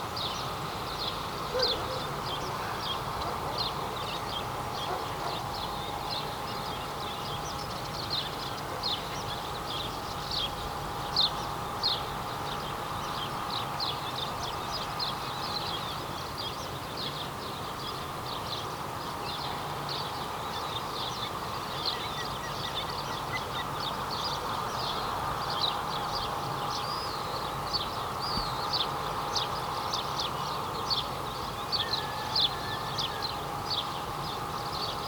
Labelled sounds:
House Sparrow (Passer domesticus)
- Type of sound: flight call
- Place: Cabanas de Tavira (near Cabanas), Tavira, Faro, Portugal
- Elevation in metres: 0
- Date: 2019-05-04 11:16